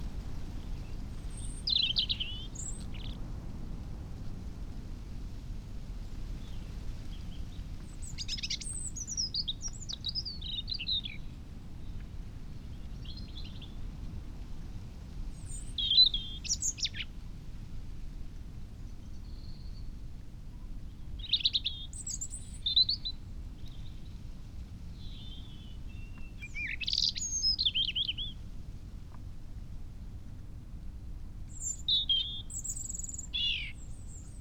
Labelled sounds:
European Robin (Erithacus rubecula)
- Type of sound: song
- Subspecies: melophilus
- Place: Ryedale District (near Helperthorpe), North Yorkshire, England, United Kingdom
- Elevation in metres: 80
- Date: 2023-02-04 07:17